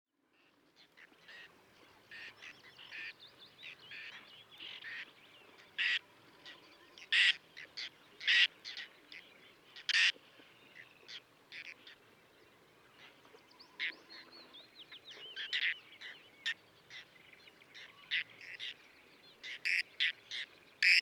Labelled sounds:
Whiskered Tern (Chlidonias hybrida)
- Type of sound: call
- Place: Biebrza National Park, Poland
- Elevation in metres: 110
- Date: 2016-05-10 10:03